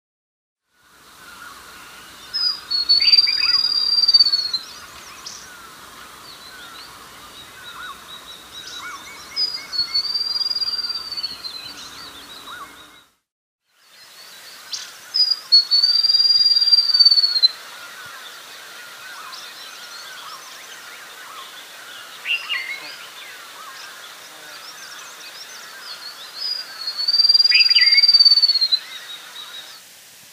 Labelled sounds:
Grey-throated Babbler (Stachyris nigriceps)
- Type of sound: song
- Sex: male
- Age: adult
- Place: near Nimshong, Trongsa, Bhutan
- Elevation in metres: 1100
- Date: 1994-05-13 07:00